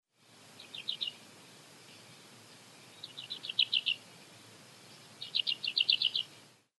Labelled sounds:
Alpine Accentor (Prunella collaris)
- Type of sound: call
- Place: Arolla, Switzerland
- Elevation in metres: 2650
- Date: 2010-07-10 15:00